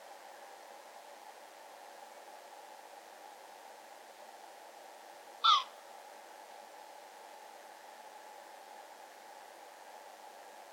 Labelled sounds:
Eurasian Bittern (Botaurus stellaris)
- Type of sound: flight call
- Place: Groningen, Groningen, Groningen, Netherlands
- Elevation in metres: 0
- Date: 2018-09-07 02:45